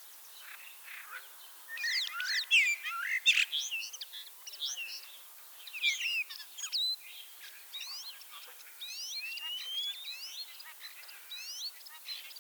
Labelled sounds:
Common Starling (Sturnus vulgaris)